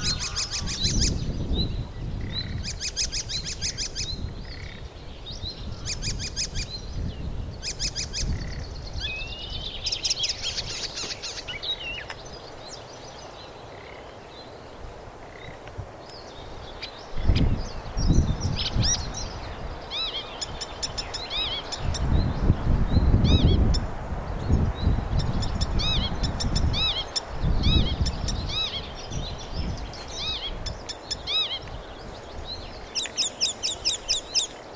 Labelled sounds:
Icterine Warbler (Hippolais icterina)
- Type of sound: song